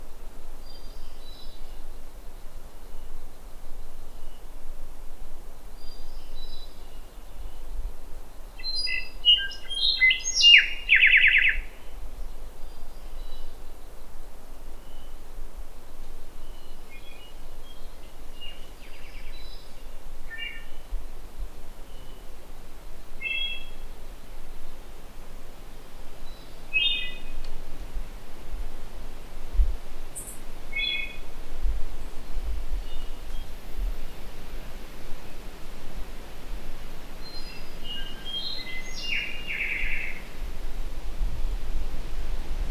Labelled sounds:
Slate-colored Solitaire (Myadestes unicolor)
- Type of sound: song
- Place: Laguna de Montebello, La Trinitaria, Chiapas, Mexico
- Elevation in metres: 1500
- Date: 2007-06-15 09:00